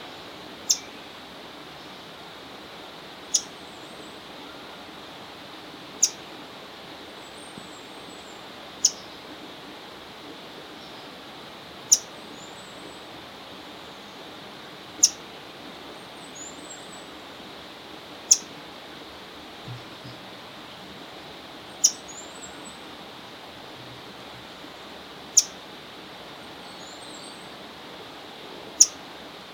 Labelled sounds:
Pygmy Cupwing (Pnoepyga pusilla)
- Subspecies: harterti
- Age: adult
- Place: Peninsular Malaysia (near Tanah Rata), Pahang, Malaysia
- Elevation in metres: 1500
- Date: 2022-04-25 08:50
- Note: I was on a trail in Cameron Highlands on 25th April 2022, when I inadvertently came across a pair of Pygmy Cupwing nesting. I kept my observations and time with them very brief. Some useful observations. I first noticed one bird carrying prey for young immediately in front of me on the trail floor. The bird froze and then moved away from me into the undergrowth. The partner then chose a vantage point and worked to attracted my attention by using wing flicking. Note: Wing Flicking is a single or series of rapid wing extensions upwards or to the side and that are brought back immediately. The bird does not fly, the activity is rapid and the wings are not kept extended. Occasionally only one wing is ‘flicked’. Some call this ‘wing fluttering’ ‘or ‘wing twitching’ but ‘wing flicking’ is the best description and found in avian literature. It been suggested that one use of wing flicking is as a distraction method for potential nest predators. I realised I was very close to the nesting site and moved along the trail, nearer to the ‘wing flicking’ adult, who was also carrying prey for the young. This bird continued to appear and disappear into the foliage, always appearing to make sure I had spotted it by intermitted wing flicking; allowing a very close approach. The other bird was then able to worked around me to get to the nesting site. The wing flicking adult also made intermittent soft single calls every 2-3 seconds that I believe were not directed at me but to the partner. I have not heard this call type before and not seen in the literature. Call recording here. They were numerous prey seen in the beaks of both birds and included small field crickets, woodlouse, larvae and other insects (limited recording of prey for this species)